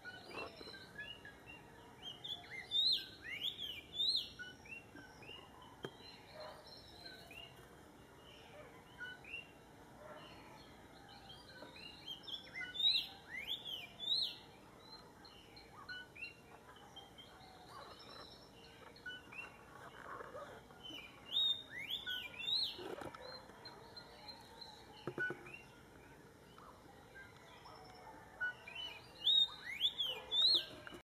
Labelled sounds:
Puerto Rican Oriole (Icterus portoricensis)
- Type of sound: song
- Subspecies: portoricensis
- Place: urb sabanera cidra puerto rico, Puerto Rico
- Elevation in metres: 700
- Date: 2010-03-18